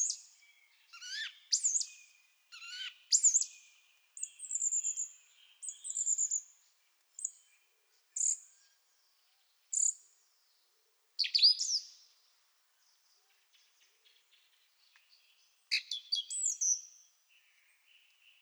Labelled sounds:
Song Thrush (Turdus philomelos)
- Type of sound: song